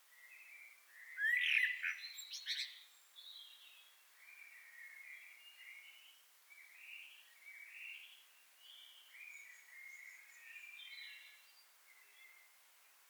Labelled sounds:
Common Blackbird (Turdus merula)
- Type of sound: dawn song